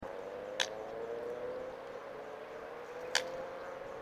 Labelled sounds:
American Coot (Fulica americana)
- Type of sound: call
- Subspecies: americana
- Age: adult
- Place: Parque Espejo de los Lirios, Mexico
- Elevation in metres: 2300
- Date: 2021-10-08 09:00